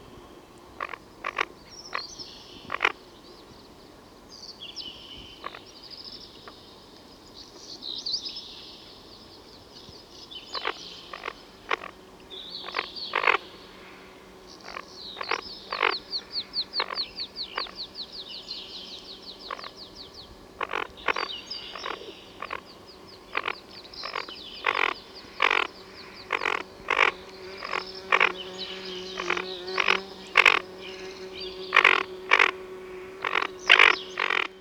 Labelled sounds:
Tufted Duck (Aythya fuligula)